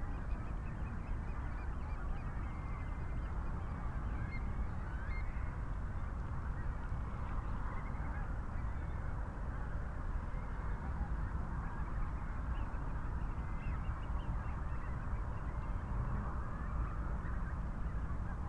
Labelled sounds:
Pink-footed Goose (Anser brachyrhynchus)